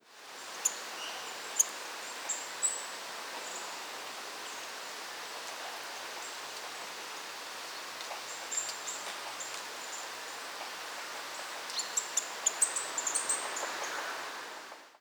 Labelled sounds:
Eurasian Nuthatch (Sitta europaea)
- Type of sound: call
- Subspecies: rubiginosa
- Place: Naharkhoran trail, Gorgan, Golestan Province, Iran
- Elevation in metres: 650
- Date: 2019-11-22 09:05